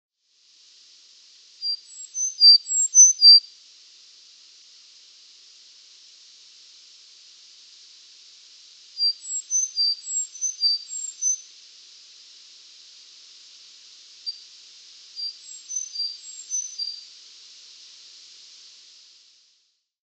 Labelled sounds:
Sakhalin Leaf Warbler (Phylloscopus borealoides)
- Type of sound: song
- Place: Aizanke mountain road, Asahikawa region, Japan
- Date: 2015-06-01 10:30